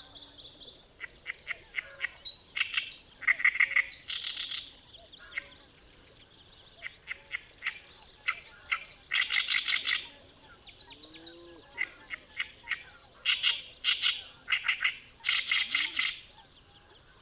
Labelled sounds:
Oriental Reed Warbler (Acrocephalus orientalis)
- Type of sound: song